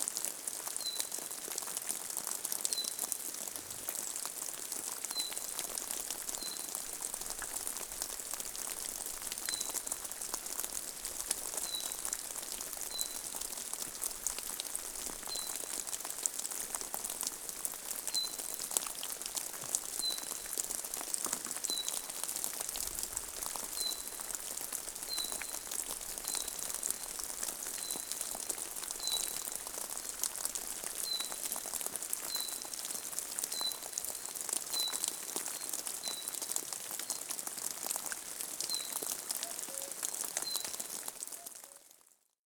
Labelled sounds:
Common Chaffinch (Fringilla coelebs)
- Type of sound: call